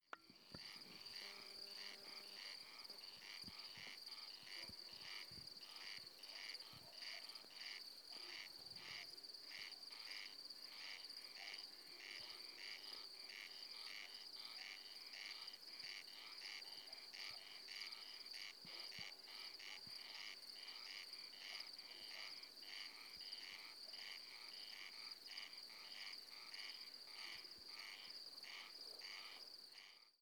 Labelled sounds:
Corn Crake (Crex crex)
- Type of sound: song
- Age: adult
- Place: Gmina Stromiec, Powiat białobrzeski, mazowieckie, Poland
- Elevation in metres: 110
- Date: 2020-06-16 22:30
- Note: Wet meadows. Three birds from the distance